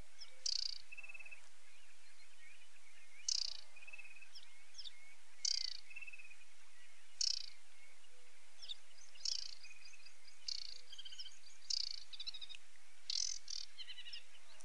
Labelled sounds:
Aquatic Warbler (Acrocephalus paludicola)
- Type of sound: song